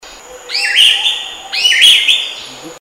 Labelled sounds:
Rufous Piha (Lipaugus unirufus)
- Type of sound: song
- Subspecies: unirufus
- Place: Bosque del Rio Tigre Lodge, Osa Peninsula, Costa Rica
- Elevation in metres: 130
- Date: 2014-01-22 10:30